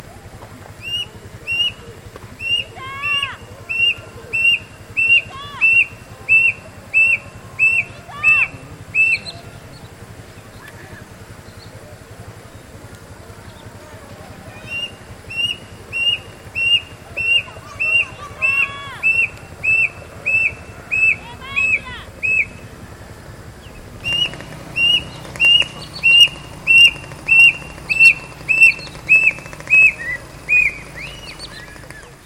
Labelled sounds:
Brush Cuckoo (Cacomantis variolosus)
- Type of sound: song
- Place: Weda, Central Halmahera, North Maluku, Indonesia
- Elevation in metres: 80
- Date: 2014-09-23 16:30